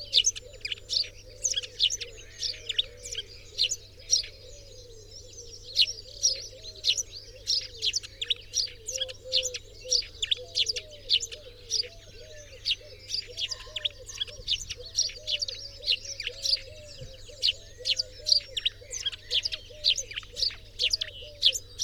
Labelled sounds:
Eurasian Tree Sparrow (Passer montanus)
- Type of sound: call